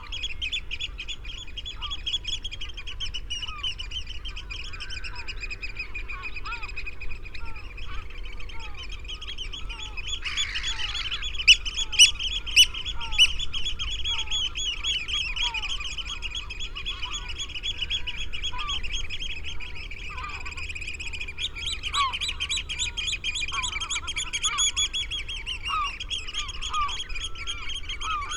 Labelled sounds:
Eurasian Oystercatcher (Haematopus ostralegus)